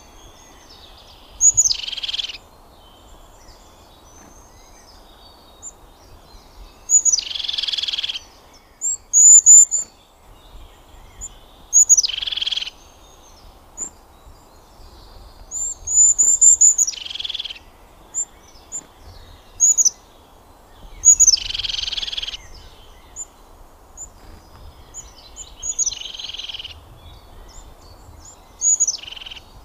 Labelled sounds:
European Crested Tit (Lophophanes cristatus)